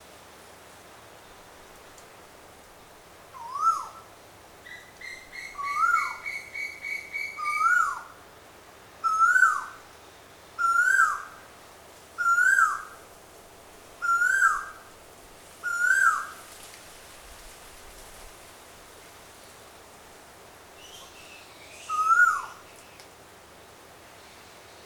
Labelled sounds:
Asian Koel (Eudynamys scolopaceus)
- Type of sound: call
- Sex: female, male
- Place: Baa Atoll, North Province, Maldives
- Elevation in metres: 10
- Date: 2012-09-27 06:30
- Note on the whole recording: calls at dawn, mainly male